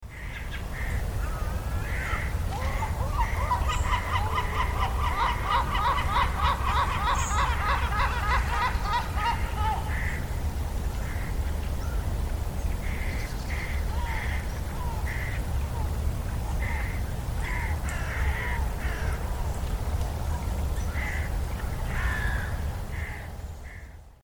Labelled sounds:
Yellow-legged Gull (Larus michahellis)
- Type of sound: call
- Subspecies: michahellis
- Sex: female, male
- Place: Marais de l'Etournel, Pougny, Ain, France
- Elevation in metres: 340
- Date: 2012-11-24 11:30